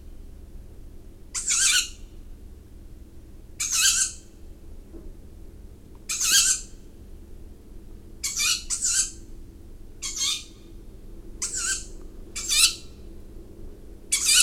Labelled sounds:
Tawny Owl (Strix aluco)
- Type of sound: begging call